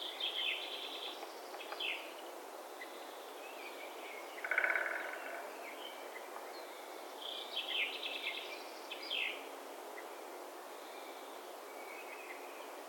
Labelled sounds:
Great Spotted Woodpecker (Dendrocopos major)